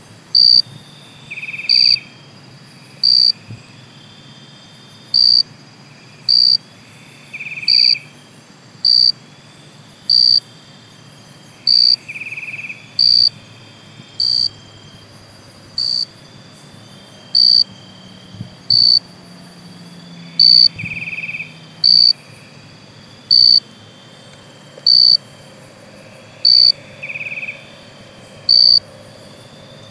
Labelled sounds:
Trellius helverseni
- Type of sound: calling song
- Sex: male
- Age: adult
- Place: Selangor, Ulu Gombak Field Study Centre, 20 km NW Kuala Lumpur, Malaysia
- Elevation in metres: 260
- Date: 1984-03-06
- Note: Filename: phhe8406.wav; tape no.: U35/84g; verschiedene Individuen oder Arten?